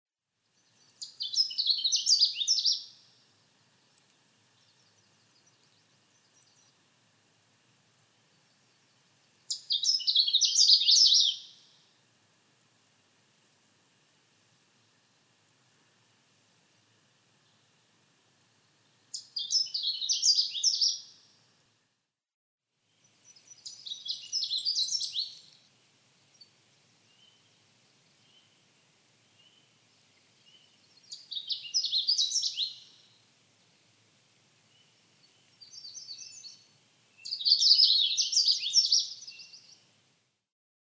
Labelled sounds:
Canada Warbler (Cardellina canadensis)
- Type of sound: song
- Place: Algonquin Provincial Park, Ontario, Canada
- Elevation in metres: 50
- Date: 2008-05-28